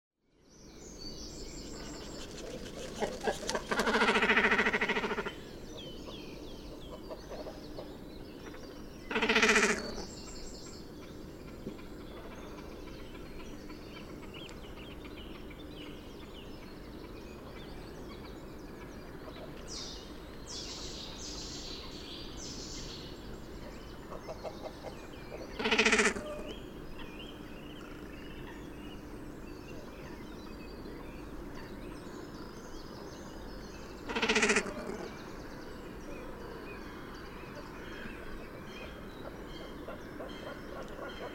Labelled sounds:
Great Cormorant (Phalacrocorax carbo)
- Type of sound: call
- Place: Broek De Naeyer (near Willebroek), Antwerpen, Vlaanderen, Belgium
- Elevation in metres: 0
- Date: 2021-02-28 07:45
- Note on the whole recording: Calls at a colony